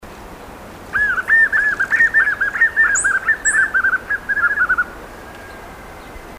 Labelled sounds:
White-eared Puffbird (Nystalus chacuru)
- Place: near Abancay, Peru
- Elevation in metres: 1850
- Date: 2008-07-28 08:00